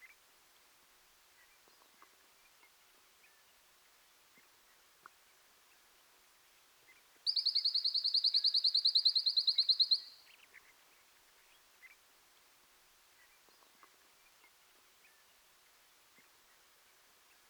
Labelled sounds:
Pleske's Ground Jay (Podoces pleskei)
- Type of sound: song